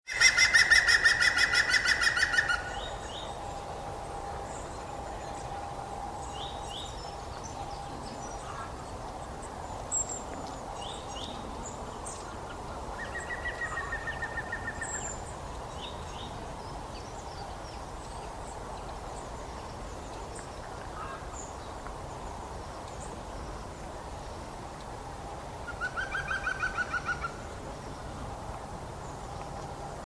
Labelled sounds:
European Green Woodpecker (Picus viridis)
- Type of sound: call, flight call
- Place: Handschuhsheimer Feld, (near Heidelberg), Baden-Württemberg, Germany
- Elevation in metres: 110
- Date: 2019-02-19 12:33